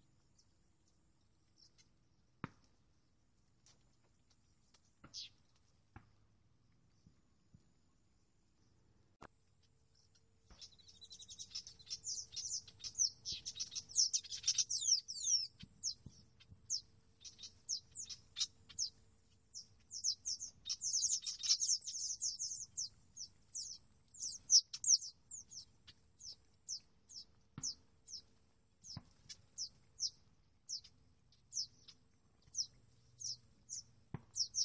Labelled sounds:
Black-headed Weaver (Ploceus melanocephalus)